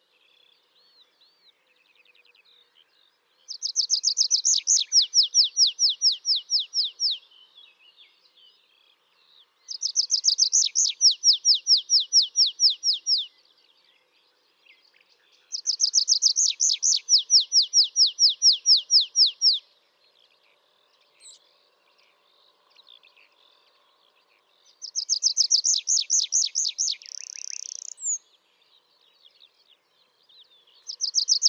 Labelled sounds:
Tree Pipit (Anthus trivialis)
- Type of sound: song